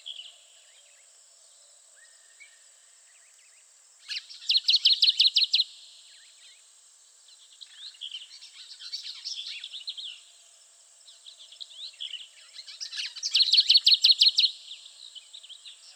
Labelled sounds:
Canyon Towhee (Melozone fusca)
- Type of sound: song